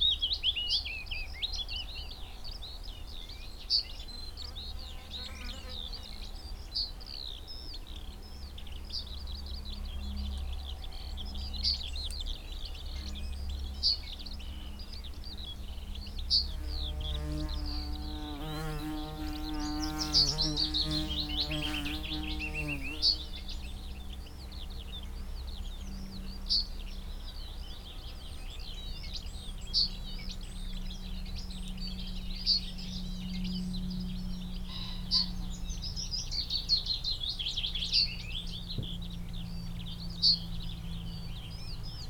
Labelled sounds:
Willow Warbler (Phylloscopus trochilus)
- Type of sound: song